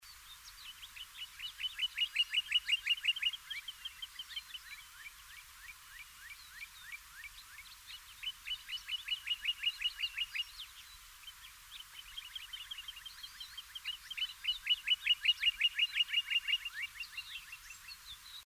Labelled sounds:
Northern Cardinal (Cardinalis cardinalis)
- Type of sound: song
- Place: Frank Lyne's Farm, Logan County, Kentucky, United States
- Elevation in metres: 180
- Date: 2015-02-11